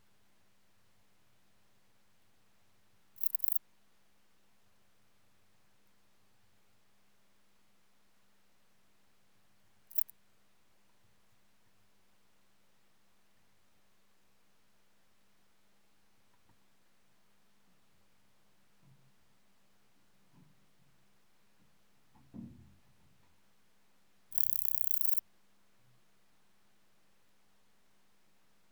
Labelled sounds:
Prenj Meadow Bush-cricket (Metrioptera prenjica)
- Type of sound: calling song
- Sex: male
- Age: adult
- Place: Andrijevica, Komovi, Kom Vasojevicki, Montenegro
- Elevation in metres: 2280
- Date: 2017-08-29 04:17
- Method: studio recording
- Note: Male B, Leg. R.P.W.H. Felix